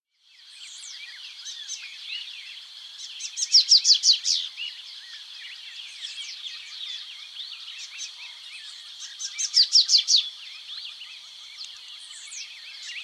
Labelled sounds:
Drab Seedeater (Sporophila simplex)
- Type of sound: song
- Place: Chirinos road, Cajamarca, Peru
- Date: 2007-12-27 08:40
- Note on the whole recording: ID certainty 100%. (Archiv. tape 522 side A track 153 seq. A)